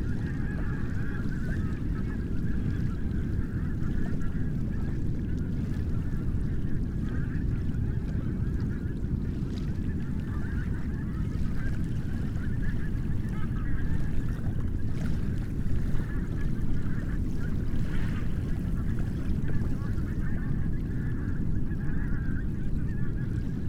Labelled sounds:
Pink-footed Goose (Anser brachyrhynchus)